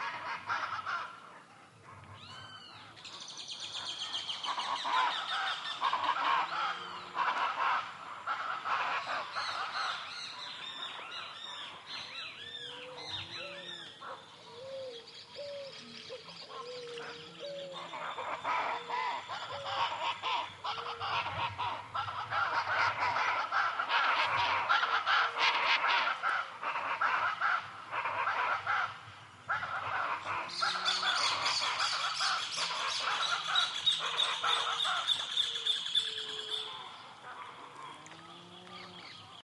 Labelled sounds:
Chaco Chachalaca (Ortalis canicollis)
- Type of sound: song